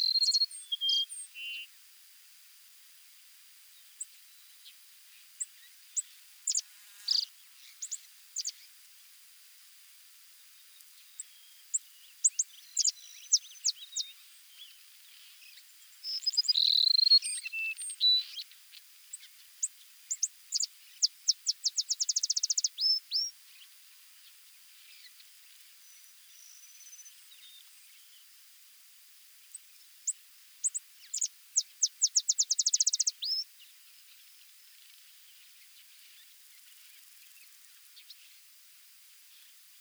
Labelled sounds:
Botteri's Sparrow (Peucaea botterii)
- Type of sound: song